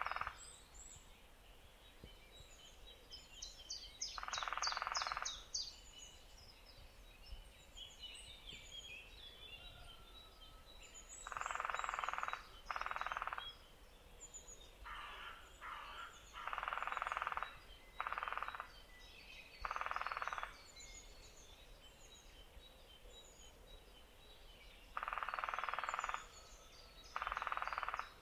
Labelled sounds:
Lesser Spotted Woodpecker (Dryobates minor)
- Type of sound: drumming